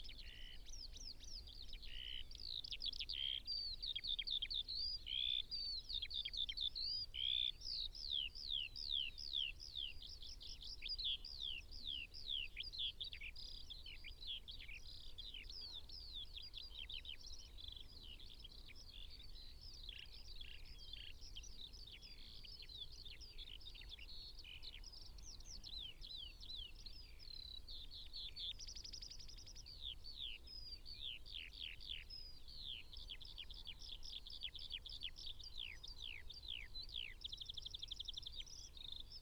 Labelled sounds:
Eurasian Skylark (Alauda arvensis)
- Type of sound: song